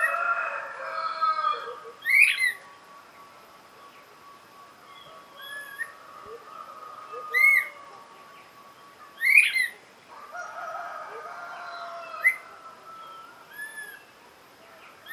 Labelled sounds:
Brown-crested Flycatcher (Myiarchus tyrannulus)
- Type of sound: song